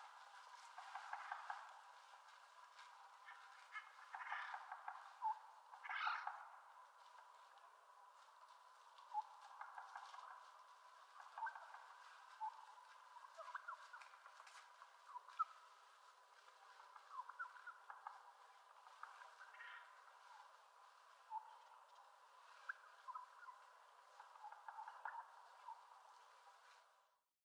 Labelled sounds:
Wild Turkey (Meleagris gallopavo)
- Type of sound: call